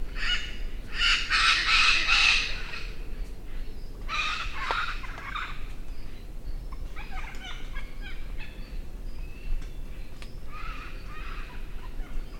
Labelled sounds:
Chestnut-fronted Macaw (Ara severus)
- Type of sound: song
- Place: Tapirapé Aquirí National Forest, Brazil
- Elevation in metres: 220
- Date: 2021-08-09 08:00